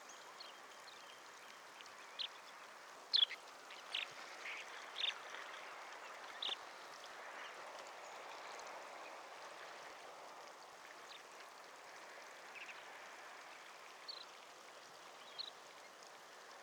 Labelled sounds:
Curlew Sandpiper (Calidris ferruginea)
- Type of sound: flight call
- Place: Île-de-Sein, Finistère, Bretagne, France
- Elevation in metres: 0
- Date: 2020-08-31 07:00